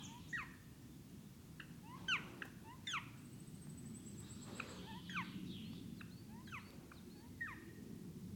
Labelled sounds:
Black Woodpecker (Dryocopus martius)
- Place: Gemeinde Micheldorf (near Micheldorf), Sankt Veit an der Glan District, Carinthia, Austria
- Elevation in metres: 1200
- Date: 2022-04-18 07:00